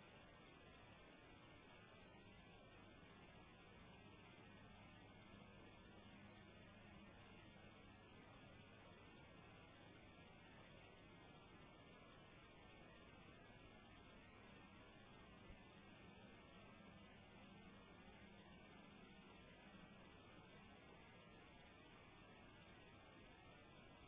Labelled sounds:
Blakiston's Fish Owl (Bubo blakistoni)
- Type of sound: duet